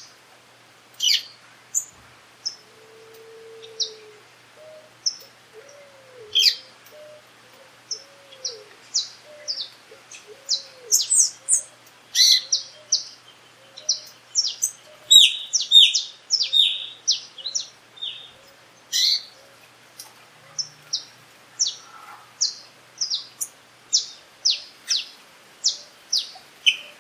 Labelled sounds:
Violaceous Euphonia (Euphonia violacea)
- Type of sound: song